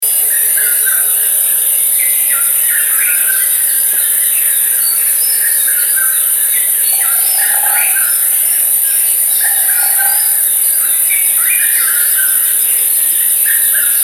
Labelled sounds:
Red-chested Cuckoo (Cuculus solitarius)
- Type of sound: song
- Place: Messina (near Madimbo), Far North, Limpopo, South Africa
- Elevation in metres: 440
- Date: 2018-12-05 04:30
- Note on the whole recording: Cow bells can be heard in the background